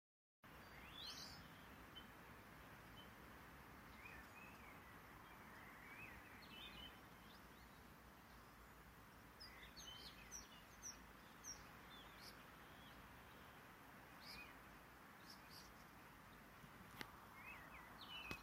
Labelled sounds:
Common Starling (Sturnus vulgaris)
- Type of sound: call
- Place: S.R.71 Corsalone Nc.1 (near Corsalone), Provincia di Arezzo, Toscana, Italy
- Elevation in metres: 320
- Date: 2021-02-22 16:00